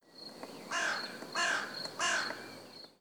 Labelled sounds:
Carrion Crow (Corvus corone)
- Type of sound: call
- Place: Marnaves, Tarn, Occitanie, France
- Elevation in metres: 400
- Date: 2021-04-25 10:05